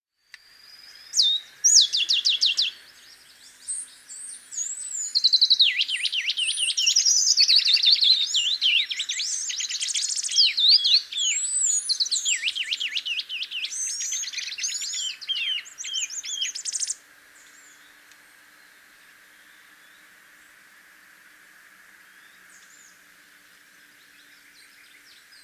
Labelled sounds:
Slaty Brushfinch (Atlapetes schistaceus)
- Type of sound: song
- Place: Carpish Tunnel, Huánuco, Peru
- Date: 2008-07-31 08:00
- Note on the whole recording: ID certainty 100%. (Archiv. tape 534 side A track 58 seq. A)